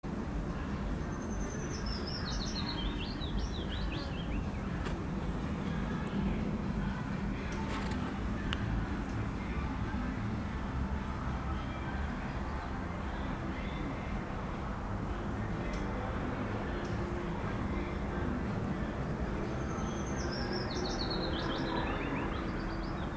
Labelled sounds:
Willow Warbler (Phylloscopus trochilus)
- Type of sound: song
- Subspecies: acredula
- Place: Botanicheskiy sad (near Cheboksary), Gorod Cheboksary, Chuvashia, Russian Federation
- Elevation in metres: 170
- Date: 2019-06-09 09:30